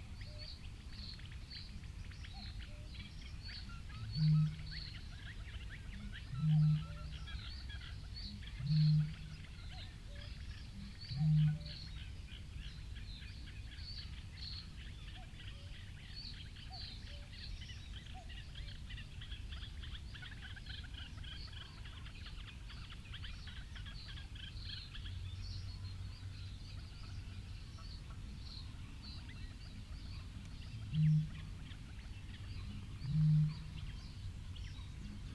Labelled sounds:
Eurasian Bittern (Botaurus stellaris)
- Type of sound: song